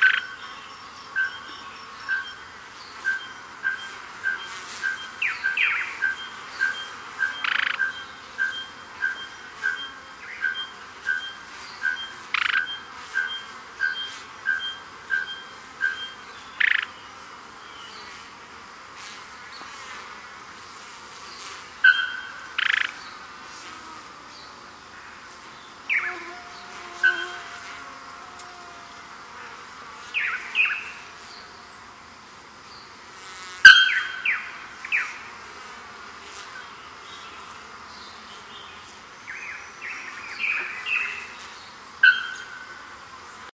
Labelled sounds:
Small-headed Elaenia (Elaenia sordida)
- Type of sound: st3 trill